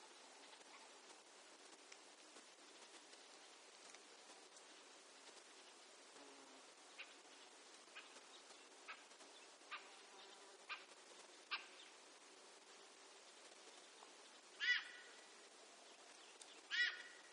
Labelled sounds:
Canada Jay (Perisoreus canadensis)
- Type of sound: call